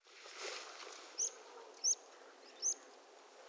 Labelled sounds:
Water Pipit (Anthus spinoletta)
- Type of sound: flight call
- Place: Arrondissement du Blanc (near Mézières-en-Brenne), Indre, Centre-Val de Loire, France
- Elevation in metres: 110
- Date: 2023-11-26 10:49